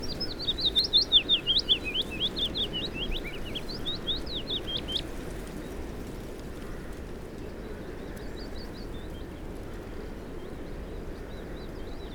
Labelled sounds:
Willow Warbler (Phylloscopus trochilus)
- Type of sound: song
- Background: Rook (Corvus frugilegus)
- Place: Argyll and Bute, Scotland, United Kingdom
- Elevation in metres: 10
- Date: 2018-05-19 11:50